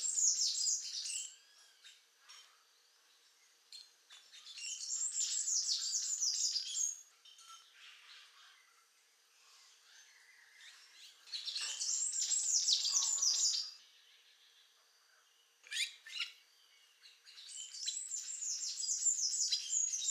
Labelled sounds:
Palm Tanager (Thraupis palmarum)